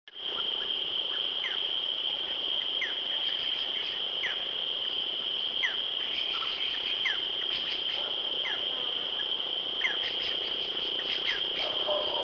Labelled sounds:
Barred Forest Falcon (Micrastur ruficollis)
- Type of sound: song
- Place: Guarani de Goiás, Guarani de Goiás, Goiás, Brazil
- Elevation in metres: 607
- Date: 2014-08-20 18:15